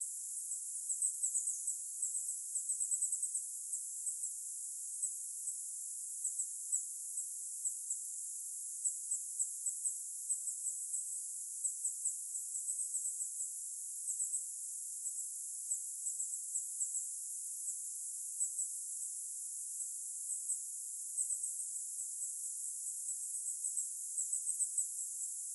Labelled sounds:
Coal Tit (Periparus ater)
- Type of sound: call
- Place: Siebentischwald, Augsburg, Bavarian Swabia, Bavaria, Germany
- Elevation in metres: 500
- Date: 2014-07-25 09:00
- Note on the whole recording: in mixed forest near a little creek - sound was trapped